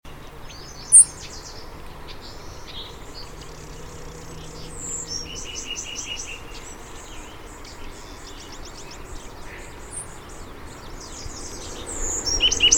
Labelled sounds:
Song Sparrow (Melospiza melodia)
- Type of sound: adult; calls given while perched Recorded on a Marantz PMD661 recorder using a Sennheiser ME66 microphone. playback-used:no